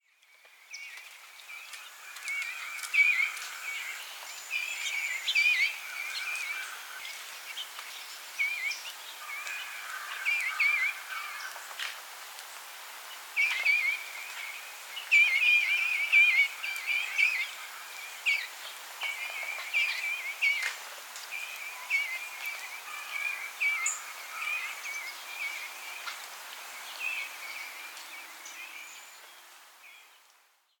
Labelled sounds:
Eastern Bluebird (Sialia sialis)
- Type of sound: flight call
- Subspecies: sialis
- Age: adult
- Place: Skidaway Island, Chatham County, GA USA, United States
- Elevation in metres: 0
- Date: 2020-11-22 10:30
- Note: This is a flock of bluebirds in a mixed maritime forest calling apparently to keep the flock or the family together. All birds seen - an indeterminate number - were in adult plumage. They were generally following one another from tree to tree as might be expected, although staying in a relatively small area